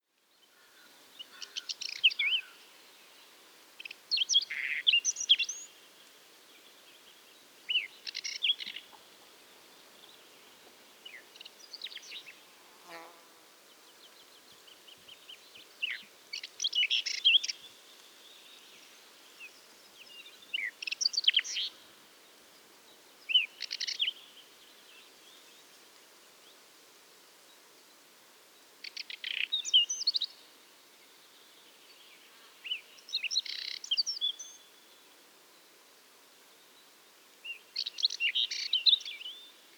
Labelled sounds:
Whinchat (Saxicola rubetra)
- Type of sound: song
- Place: Terråk, Bindal, Nordland, Norway
- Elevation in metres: 30
- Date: 2021-06-03 14:20